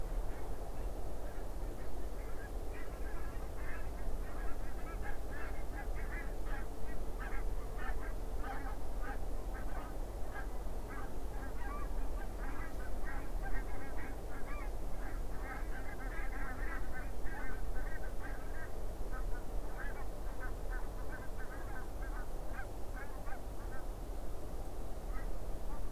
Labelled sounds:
Barnacle Goose (Branta leucopsis)
- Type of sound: nocturnal flight call
- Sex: female, male
- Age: adult
- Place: Kristinelund, Mörbylånga Municipality, Kalmar län, Sweden
- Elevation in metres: 20
- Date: 2022-05-13 02:33